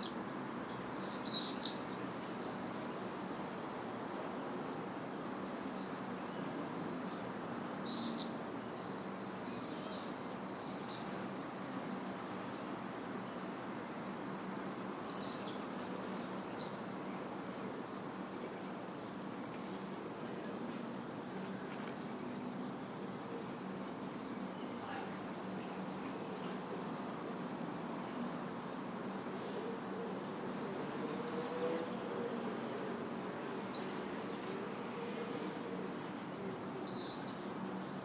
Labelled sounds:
Common Swift (Apus apus)
- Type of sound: call